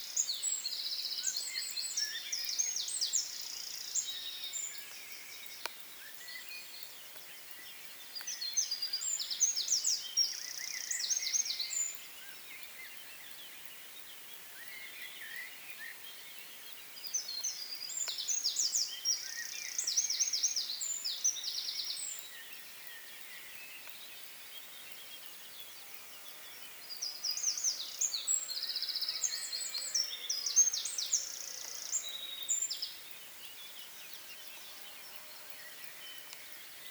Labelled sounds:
Eurasian Wren (Troglodytes troglodytes)
- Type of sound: song